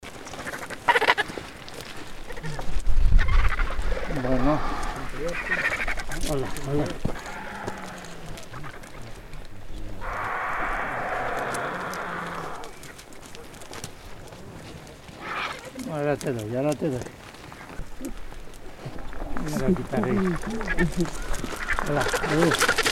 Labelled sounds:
Griffon Vulture (Gyps fulvus)
- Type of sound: call
- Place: Hoya de Huesca/Plana de Uesca (near Santa Cilia), Huesca, Aragón, Spain
- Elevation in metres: 1900
- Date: 2017-01-01 10:00
- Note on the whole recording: About 500 griffon vultures being fed at a feeding station. By hand! The feeder sits on the rocks, the birds surround him and wait. At the noisy parts, scraps are thrown on the rocks and some dozen vultures go for it. At the quieter parts, the birds wait their turn and take scraps from the hand. (The location is not exact.)